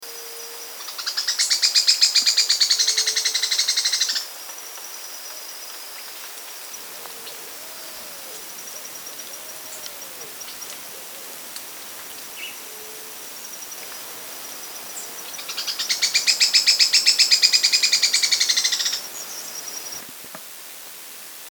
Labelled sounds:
Buff-browed Foliage-gleaner (Syndactyla rufosuperciliata)
- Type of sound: call
- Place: Campo Mourao, Paraná, Brazil
- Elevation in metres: 630
- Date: 2012-09-01
- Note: Não avistada/unseen